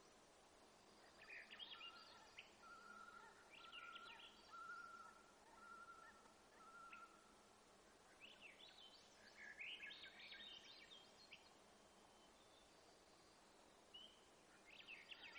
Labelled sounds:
Common Loon (Gavia immer)
- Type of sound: call